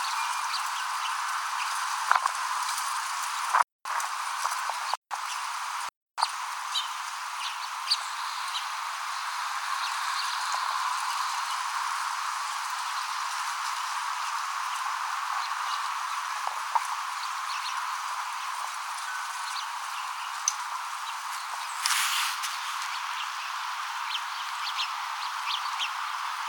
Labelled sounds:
House Finch (Haemorhous mexicanus)